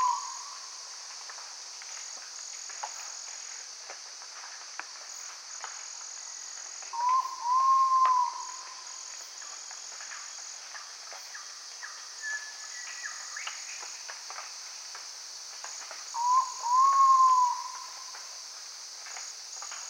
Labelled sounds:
Ivory-breasted Pitta (Pitta maxima)
- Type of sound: song